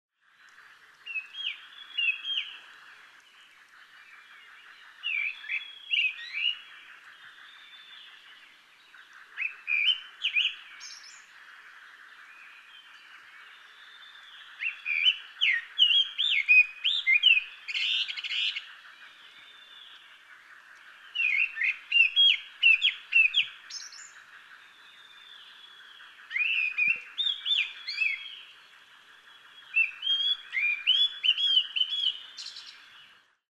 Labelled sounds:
Grey-winged Blackbird (Turdus boulboul)
- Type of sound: song
- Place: Pangot, Uttarakhand, India
- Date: 2019-04-13 05:30